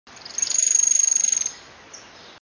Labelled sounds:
White-wedged Piculet (Picumnus albosquamatus)
- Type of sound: song
- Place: Umburatiba Minas Gerais, Brazil
- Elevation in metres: 200
- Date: 2012-06-03 11:00
- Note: Espécime com característica de P. cirrratus